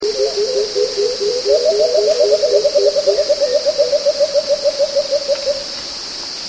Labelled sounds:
Philippine Coucal (Centropus viridis)
- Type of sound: song
- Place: Sablayan Penal Colony, Mindoro, Philippines
- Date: 2009-05-09 14:00